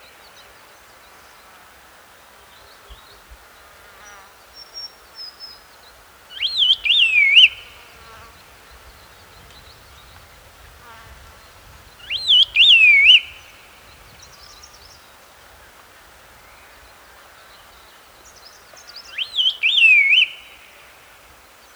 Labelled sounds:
Black-faced Laughingthrush (Trochalopteron affine)
- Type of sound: song